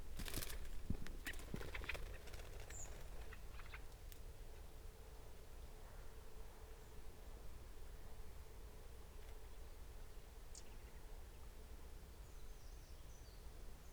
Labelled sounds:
Fieldfare (Turdus pilaris)
- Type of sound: call, flight call
- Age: adult
- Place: Ryedale District (near West Lutton), North Yorkshire, England, United Kingdom
- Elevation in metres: 100
- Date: 2021-12-12 07:56